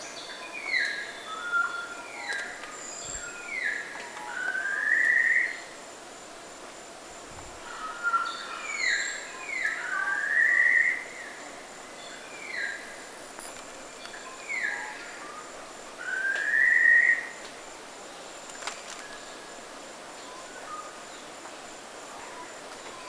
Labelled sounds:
Black-faced Pitta (Pitta anerythra)
- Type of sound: song